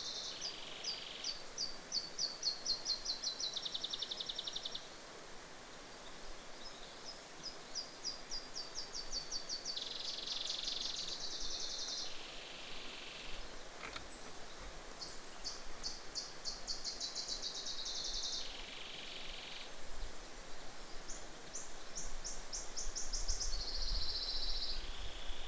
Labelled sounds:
Knysna Warbler (Bradypterus sylvaticus)
- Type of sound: song